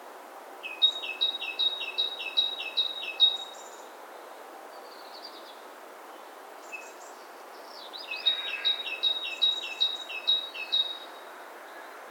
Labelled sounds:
Great Tit (Parus major)
- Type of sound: song
- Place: Montpellier, Hérault, Languedoc-Roussillon, France
- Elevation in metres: 50
- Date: 2020-04-05 07:30